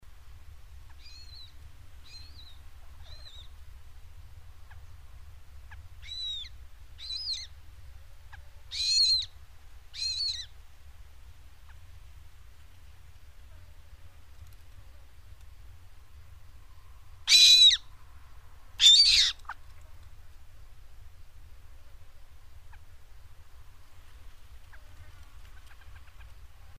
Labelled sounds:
Montagu's Harrier (Circus pygargus)
- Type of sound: call
- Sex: female, male
- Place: Sierra Norte de Sevilla (near Gerena), Sevilla, Andalucía, Spain
- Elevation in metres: 60
- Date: 2017-04-06